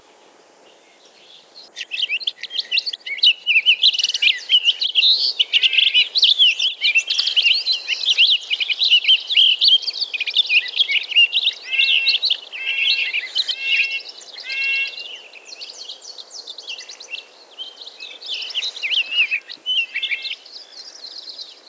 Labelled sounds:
Townsend's Solitaire (Myadestes townsendi)
- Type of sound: song
- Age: adult
- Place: Old Blewitt Pass, Kittitas County, Washington, United States
- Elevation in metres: 1300
- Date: 2020-05-01 6:38
- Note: Bird perched on small tree on steep grassy slope